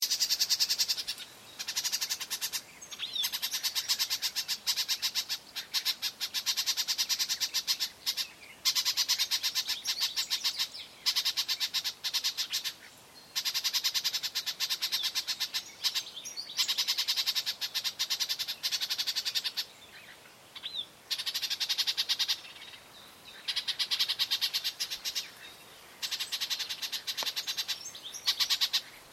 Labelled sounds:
Icterine Warbler (Hippolais icterina)
- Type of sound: alarm call
- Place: Järveküla, Tarvastu Parish, Viljandi County, Estonia
- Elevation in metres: 50
- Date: 2015-07-11 06:00
- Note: Noise removal with Audacity